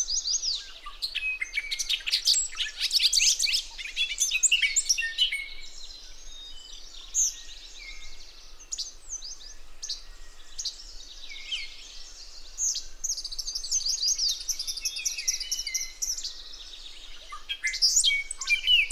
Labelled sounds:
Bobolink (Dolichonyx oryzivorus)
- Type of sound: song